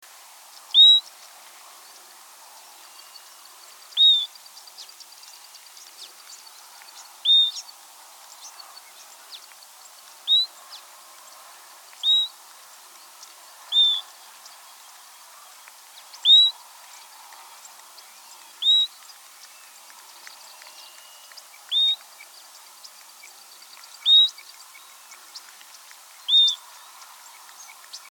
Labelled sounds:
Ant-eating Chat (Myrmecocichla formicivora)
- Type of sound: call
- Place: Benfontijn Gamereserve, Lejweleputswa, Free State, South Africa
- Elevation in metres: 1200
- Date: 2013-01-07